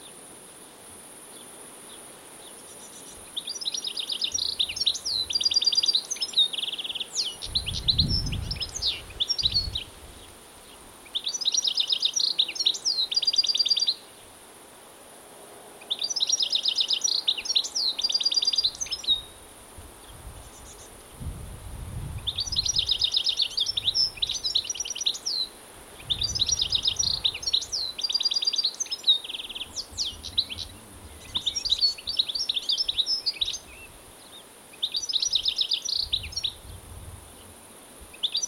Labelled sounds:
European Goldfinch (Carduelis carduelis)
- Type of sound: song